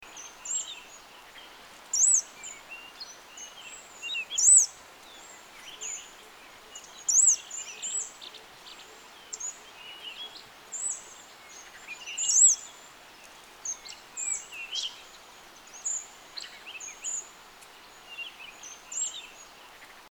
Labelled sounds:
Yellow-bellied Waxbill (Coccopygia quartinia)
- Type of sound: call
- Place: Around Trout Farm, Zomba Plateau, Zomba, Southern Region, Malawi
- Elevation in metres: 1500
- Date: 2023-10-02